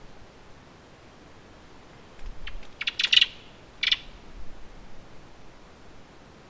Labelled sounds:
Ring Ouzel (Turdus torquatus)
- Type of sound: alarm call, nocturnal flight call
- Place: Great Britain (near London), Greater London, England, United Kingdom
- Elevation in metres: 70
- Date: 2020-11-29 04:05